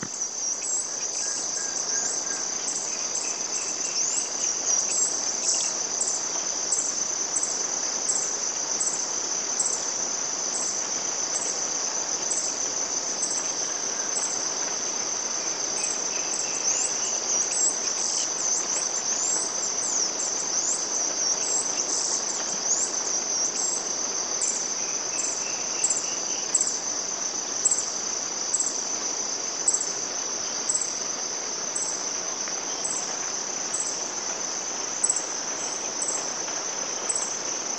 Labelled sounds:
Yellow-shouldered Grosbeak (Parkerthraustes humeralis)
- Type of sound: call, song
- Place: Miazi, Zamora-Chinchipe, Ecuador
- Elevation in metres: 940
- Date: 2011-08-14 16:50
- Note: After playback. Same bird as XC86226